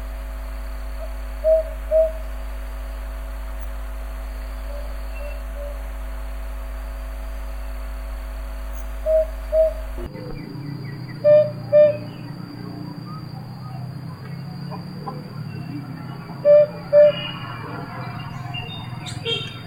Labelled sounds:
Sunda Cuckoo (Cuculus lepidus)
- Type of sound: song